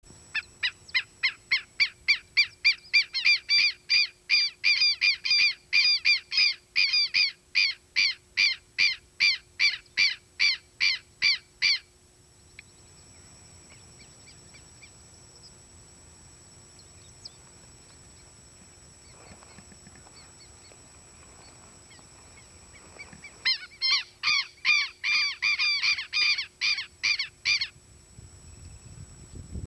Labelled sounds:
Southern Lapwing (Vanellus chilensis)
- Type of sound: call
- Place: RPPN Pontal da Barra - Pelotas, Rio Grande do Sul, Brazil
- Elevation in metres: 0
- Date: 2008-02-22 08:15